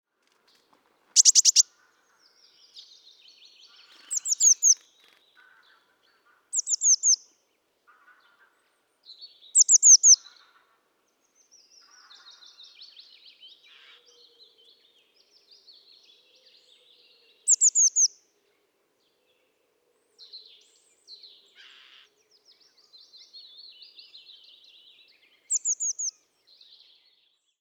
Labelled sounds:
Eurasian Blue Tit (Cyanistes caeruleus)
- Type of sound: alarm call
- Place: Ryholm, Västergötland, Sweden
- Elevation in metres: 90
- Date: 2017-05-01 09:11